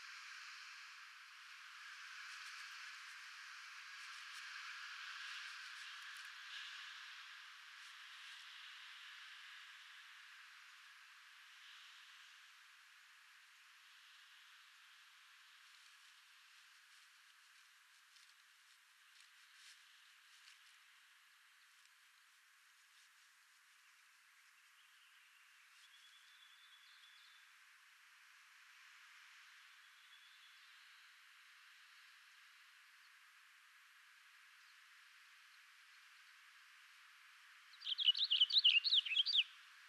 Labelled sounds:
Cassin's Finch (Haemorhous cassinii)
- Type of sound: song